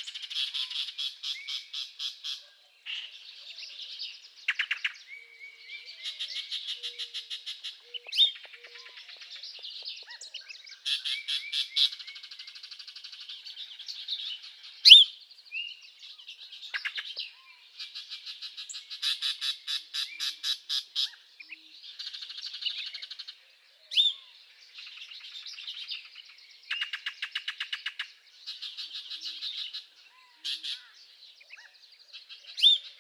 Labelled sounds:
Yellow-breasted Chat (Icteria virens)
- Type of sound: dawn song